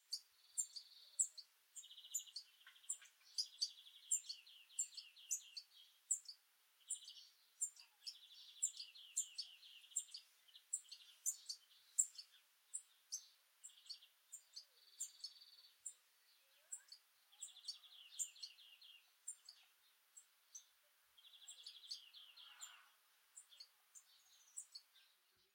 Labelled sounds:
European Goldfinch (Carduelis carduelis)
- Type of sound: begging call
- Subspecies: carduelis
- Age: juvenile
- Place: Tutegny, Gex, Ain, France
- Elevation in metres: 550
- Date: 2016-07-06 18:30
- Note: Begging calls from up to 5 young in nest